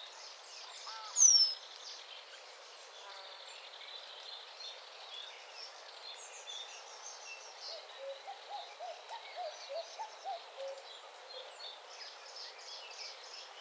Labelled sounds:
Eurasian Penduline Tit (Remiz pendulinus)
- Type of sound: call